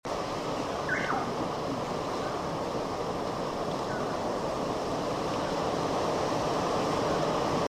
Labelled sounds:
Yellow-billed Honeyeater (Gymnomyza viridis)
- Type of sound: call
- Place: Des Voeux Peak Track, Fiji
- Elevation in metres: 900
- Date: 2015-09-16 10:00